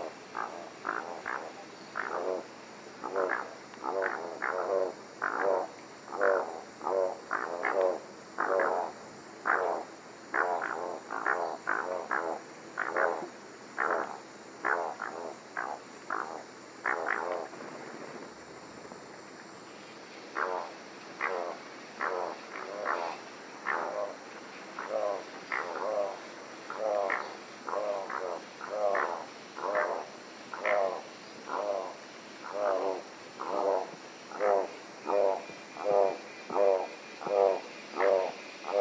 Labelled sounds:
Gould's Toucanet (Selenidera gouldii)
- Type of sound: calls